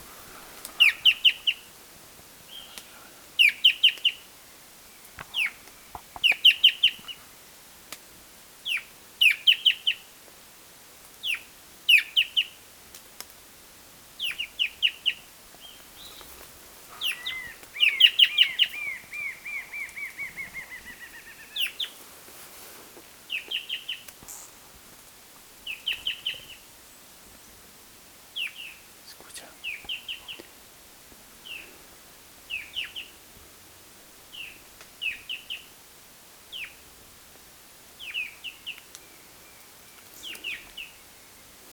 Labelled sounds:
Rufous-breasted Antpitta (Grallaricula leymebambae)
- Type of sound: song
- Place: Las Palmas, Amazonas, Peru
- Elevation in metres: 3100
- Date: 2018-08-20 08:00